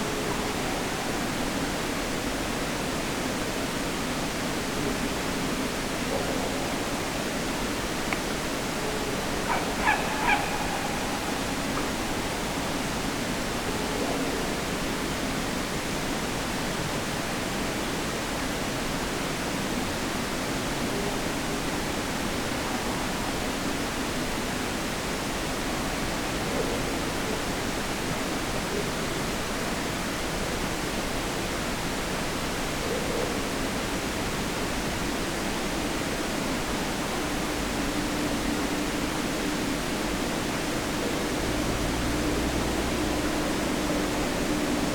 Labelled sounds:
Long-eared Owl (Asio otus)